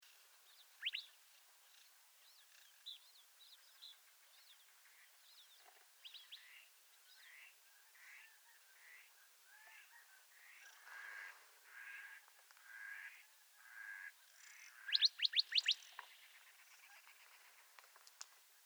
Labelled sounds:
Curve-billed Thrasher (Toxostoma curvirostre)
- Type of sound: call, song
- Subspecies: celsum
- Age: adult
- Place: Wood Canyon, Peloncillo Mountains, Cochise County, Arizona, United States
- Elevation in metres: 1400
- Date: 2020-10-31 07:25
- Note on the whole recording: song was from an exposed perch 5m up on top of an isolated juniper on a nice, sunny morning, taking off at the end; eastern celsum call type; individual/territory no 1 recorded on this date